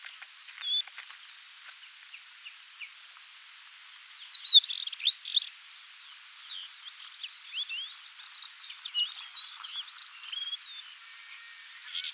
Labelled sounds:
Spectacled Warbler (Curruca conspicillata)
- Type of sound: call, song
- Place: Saintes-Maries-de-la-Mer, Bouches-du-Rhône, Provence-Alpes-Côte d'Azur, France
- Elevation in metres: 0
- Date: 2017-05-26 20:00